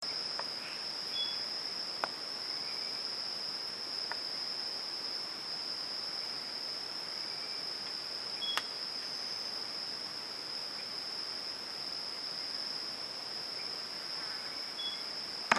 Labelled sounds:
Fiery-capped Manakin (Machaeropterus pyrocephalus)
- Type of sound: alarm call
- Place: Porto Estrela, Mato Grosso, Brazil
- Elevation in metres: 270
- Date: 2017-05-10 06:30